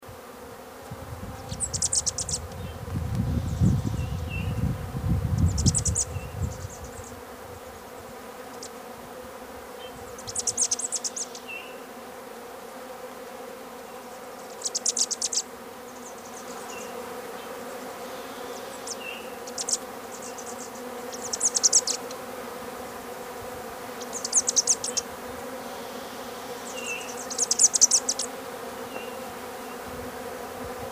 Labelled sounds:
Tamarugo Conebill (Conirostrum tamarugense)
- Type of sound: song
- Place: San Pedro de Atacama, Chile
- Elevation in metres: 2400
- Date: 2013-12-04 09:00